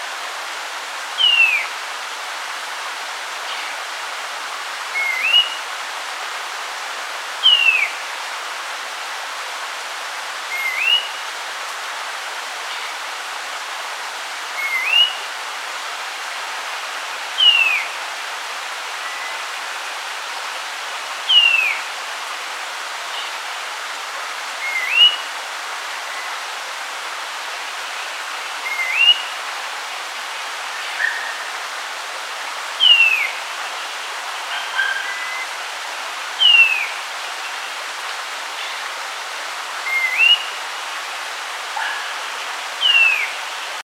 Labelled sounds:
Streaked Wren-Babbler (Gypsophila brevicaudata)
- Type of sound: song